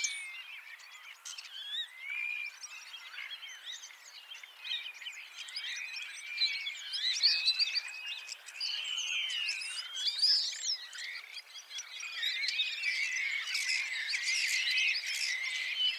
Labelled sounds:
Common Starling (Sturnus vulgaris)